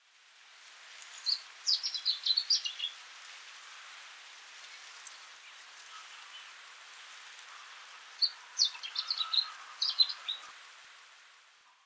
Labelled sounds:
Cetti's Warbler (Cettia cetti)
- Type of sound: song
- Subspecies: cetti
- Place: Putten West, Kieldrecht, Oost-Vlaanderen, Vlaanderen, Belgium
- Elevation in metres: 0
- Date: 2023-07-17 09:00